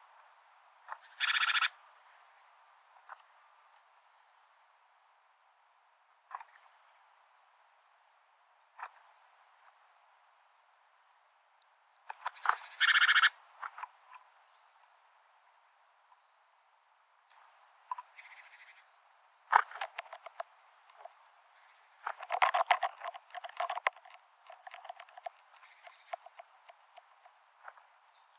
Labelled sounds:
Great Tit (Parus major)
- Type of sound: call